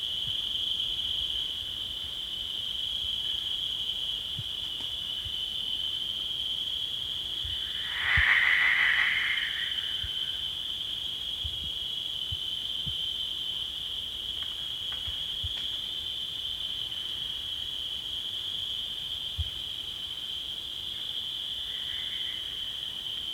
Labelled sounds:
Mottled Owl (Strix virgata)